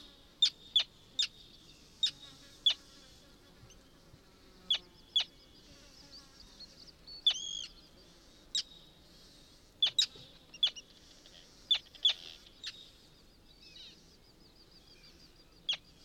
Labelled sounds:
Arctic Tern (Sterna paradisaea)